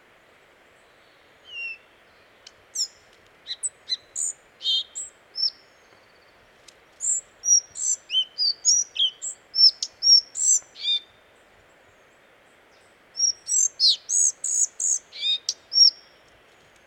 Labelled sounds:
Collared Flycatcher (Ficedula albicollis)